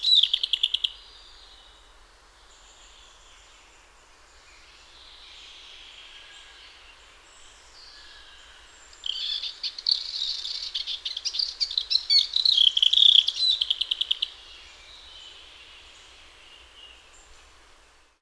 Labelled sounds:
Garden Warbler (Sylvia borin)
- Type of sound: song